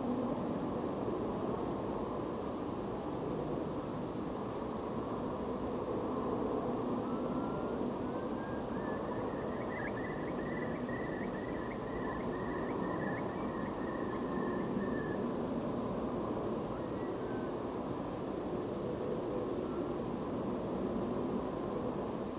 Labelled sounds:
Eurasian Curlew (Numenius arquata)